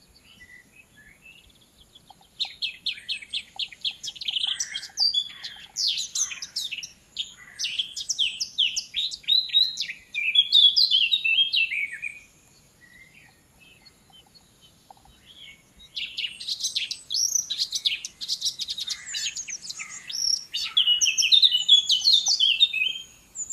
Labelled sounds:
Eurasian Blackcap (Sylvia atricapilla)
- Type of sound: song